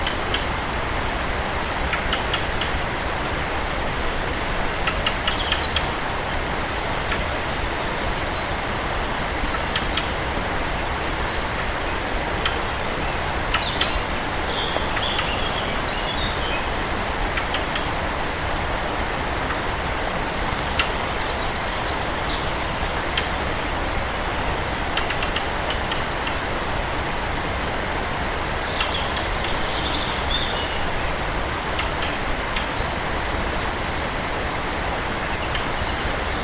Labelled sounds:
Ring Ouzel (Turdus torquatus)
- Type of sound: call
- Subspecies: alpestris
- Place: Beskid Zywiecki Mountains, Poland
- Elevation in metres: 1400
- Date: 2011-06-14
- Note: typical calls, in the background a rushing stream